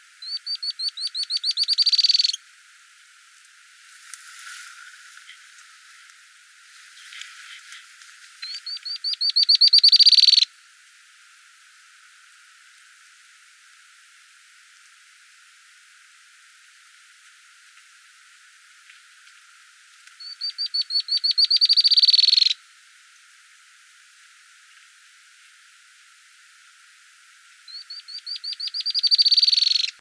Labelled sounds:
Mouse-colored Thistletail (Asthenes griseomurina)
- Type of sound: song